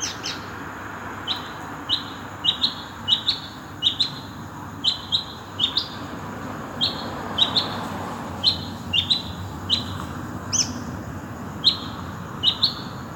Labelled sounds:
White-throated Honeyeater (Melithreptus albogularis)
- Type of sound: dawn song